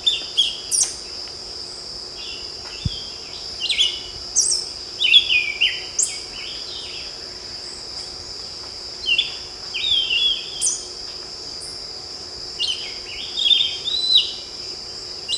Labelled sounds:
Yellow-legged Thrush (Turdus flavipes)
- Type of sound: song